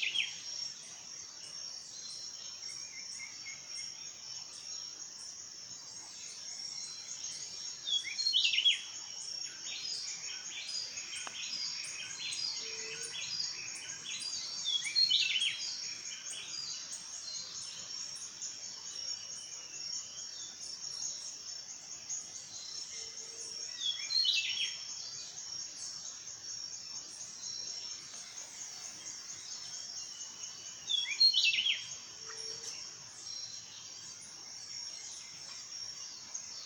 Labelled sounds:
Rufous-breasted Wren (Pheugopedius rutilus)
- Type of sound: song